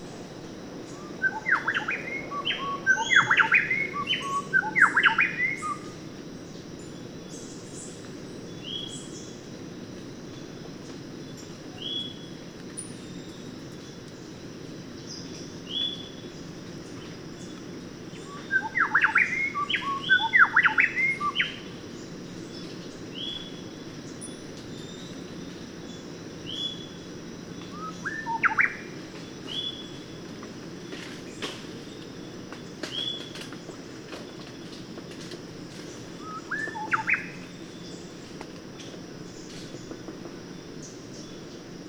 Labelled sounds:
Whiskered Wren (Pheugopedius mystacalis)
- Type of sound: song